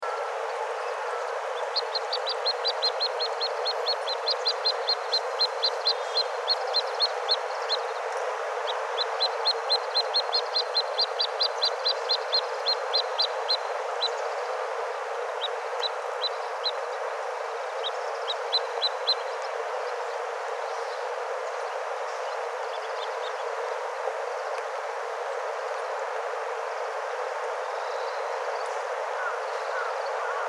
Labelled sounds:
Little Grebe (Tachybaptus ruficollis)
- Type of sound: call
- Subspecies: poggei
- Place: Imperial Palace, Chiyoda, Tokyo, Japan
- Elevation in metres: 0
- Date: 2013-06-28 11:55